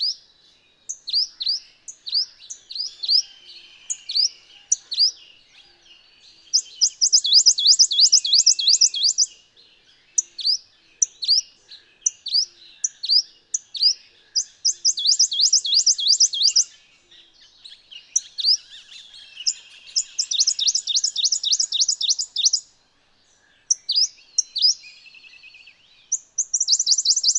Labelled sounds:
Western Crowned Warbler (Phylloscopus occipitalis)
- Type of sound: call